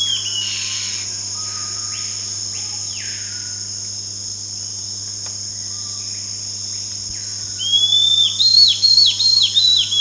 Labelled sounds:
Hairy-crested Antbird (Rhegmatorhina melanosticta)
- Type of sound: call